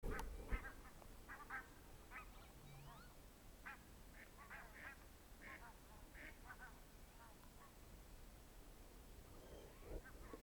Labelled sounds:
Greater White-fronted Goose (Anser albifrons)
- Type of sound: flight call
- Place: Uppsala, Uppsala län, Sweden
- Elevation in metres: 10
- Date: 2020-04-26 21:40